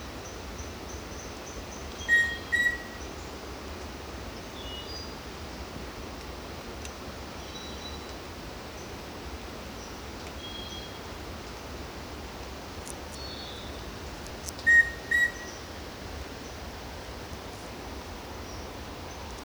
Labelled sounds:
Rufous-breasted Antthrush (Formicarius rufipectus)
- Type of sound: song